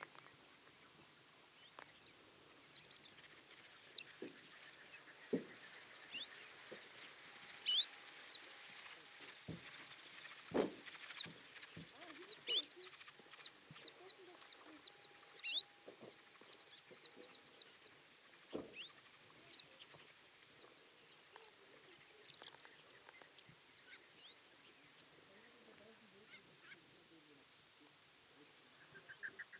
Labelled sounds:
Horned Lark (Eremophila alpestris)
- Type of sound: flight call, big flock
- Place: Chandmani, Khovd, Mongolia
- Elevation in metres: 3400
- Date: 2022-10-02 07:30